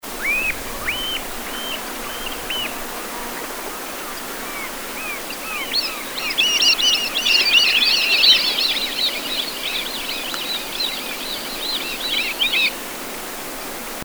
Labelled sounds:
Biscutate Swift (Streptoprocne biscutata)
- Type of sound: canto de voo
- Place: Pico da Bandeira, Dores do Rio Preto-ES, Espírito Santo, Brazil
- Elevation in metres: 2565
- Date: 2016-09-23 09:10
- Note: remarks:Mais de 50 indivíduos; habitat:Campo Altimontano; recorder:Sony PCM-M10; microphone:Sennheiser ME-066; volume setting:6.; weather:Ensolarado